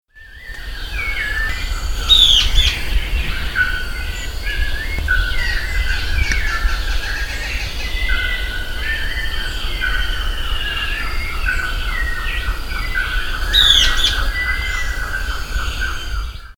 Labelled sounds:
Euler's Flycatcher (Lathrotriccus euleri)
- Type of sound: song
- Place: Serra de Itapetinga, Atibaia, São Paulo State, Brazil
- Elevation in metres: 1
- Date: 2012-12-06